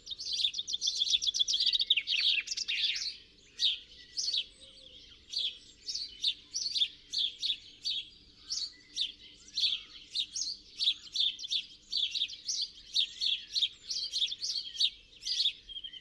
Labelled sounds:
House Sparrow (Passer domesticus)
- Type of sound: call